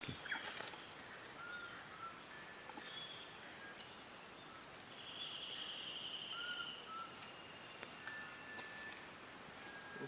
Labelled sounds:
Pectoral Sparrow (Arremon taciturnus)
- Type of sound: song
- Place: Tapete verde - Parauapebas, Pará, Brazil
- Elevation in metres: 170
- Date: 2023-09-08 6:33